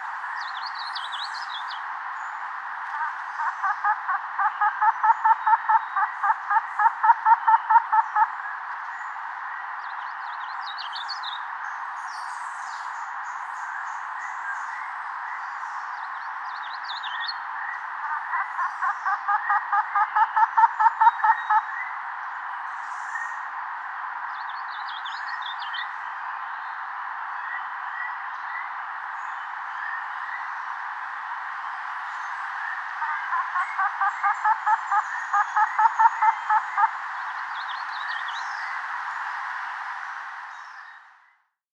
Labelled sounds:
Prong-billed Barbet (Semnornis frantzii)
- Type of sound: song